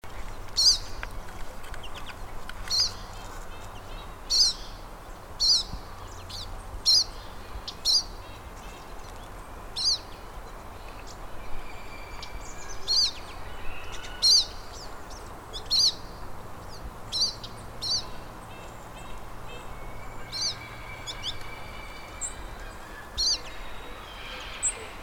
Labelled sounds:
Pine Siskin (Spinus pinus)
- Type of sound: call
- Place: Rocky Point Bird Observatory, Metchosin, Vancouver Island, BC, Canada
- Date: 2012-08-13 09:13